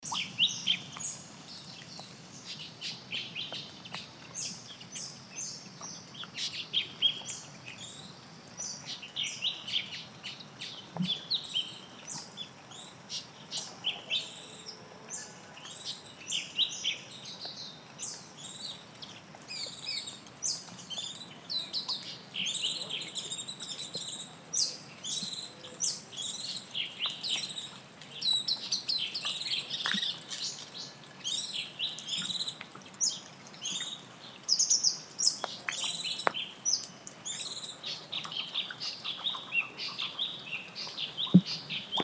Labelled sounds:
Ashy Drongo (Dicrurus leucophaeus)
- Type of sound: call
- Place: Laifengshan National Forest Park, Tengchong, Yunnan, China
- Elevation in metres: 1800
- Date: 2017-01-04 11:00